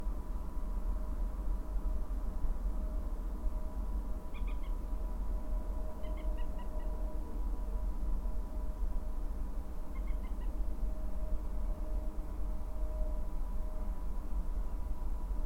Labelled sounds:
Common Moorhen (Gallinula chloropus)
- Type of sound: nocturnal flight call
- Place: Great Britain, North Yorkshire, England, United Kingdom
- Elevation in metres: 30
- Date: 2022-03-09 00:00